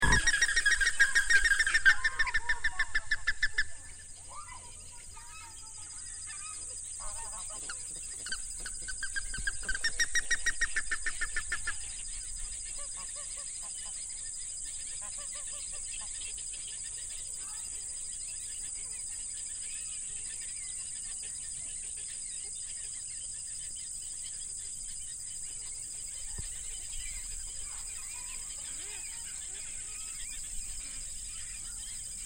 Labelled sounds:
Plumbeous Ibis (Theristicus caerulescens)
- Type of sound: call, duet, song
- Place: Valle del Lunarejo, Rivera Department, Uruguay
- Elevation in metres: 300
- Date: 2013-03-11 08:00
- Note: One bird was flying in to join the other in a small wetland